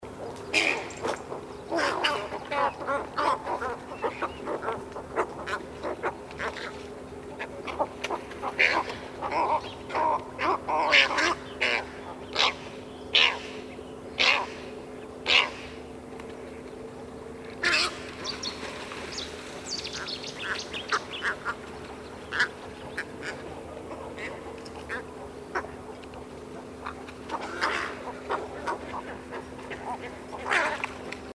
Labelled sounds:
Western Cattle Egret (Bubulcus ibis)
- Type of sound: call
- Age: adult, juvenile
- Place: Estany d'Ivars-Vilasana, El Pla d'Urgell, Catalunya, Spain
- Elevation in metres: 240
- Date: 2023-09-07 08:30
- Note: Roost